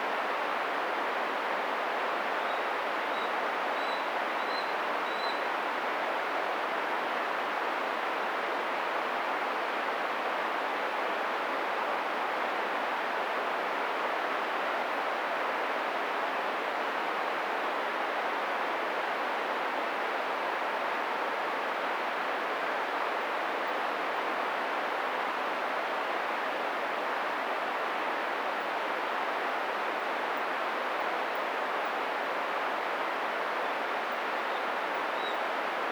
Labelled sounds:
Harris's Hawk (Parabuteo unicinctus)